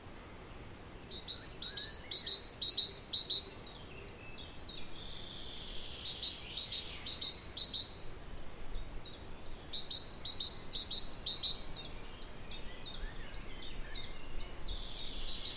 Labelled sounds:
Great Tit (Parus major)
- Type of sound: song
- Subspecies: major
- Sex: male
- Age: adult
- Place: Nagyoroszi, Rétság District, Nógrád County, Hungary
- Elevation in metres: 400
- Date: 2019-05-19 09:30
- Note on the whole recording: No modification. The bird sang in deciduous woodland